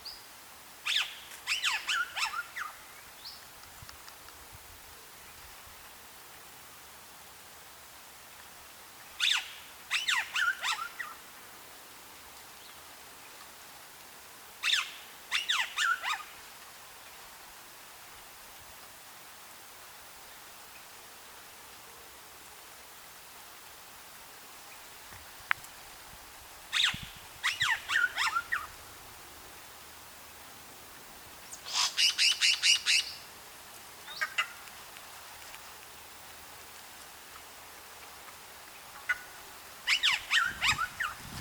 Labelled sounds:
Yellow-rumped Cacique (Cacicus cela)
- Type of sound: song
- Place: Rosário Oeste, Mato Grosso, Brazil
- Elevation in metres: 200
- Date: 2013-07-31 10:20